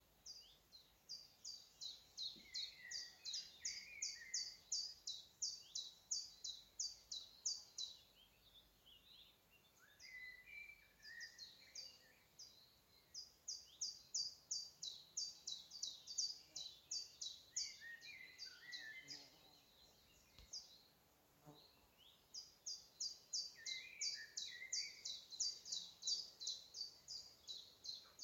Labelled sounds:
Common Chiffchaff (Phylloscopus collybita)
- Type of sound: song
- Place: Casali del Manco, Province of Cosenza, Calabria, Italy
- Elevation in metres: 1700
- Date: 2022-06-03 13:33